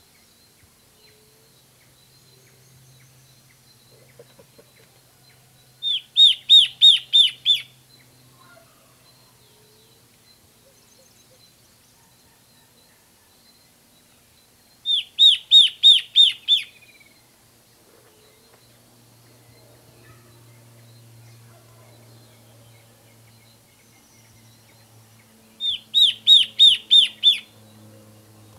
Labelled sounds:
Slender Antbird (Rhopornis ardesiacus)
- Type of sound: song